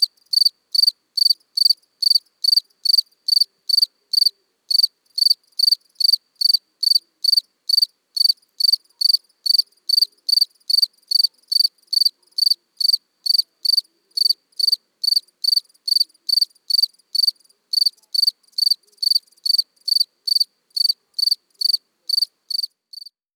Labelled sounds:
Field Cricket (Gryllus campestris)
- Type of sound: calling song